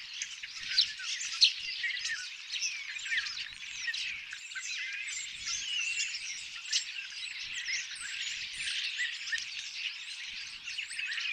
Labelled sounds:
Common Starling (Sturnus vulgaris)